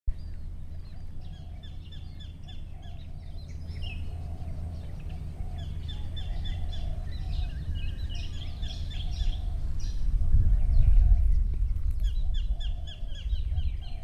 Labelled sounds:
Collared Kingfisher (Todiramphus chloris)
- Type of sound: call
- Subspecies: palmeri
- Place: Pulau Serangan mangrove, Sanur, Bali, Indonesia
- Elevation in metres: 0
- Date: 2016-09-30 09:30
- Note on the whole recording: 2 bird answering each other at short distance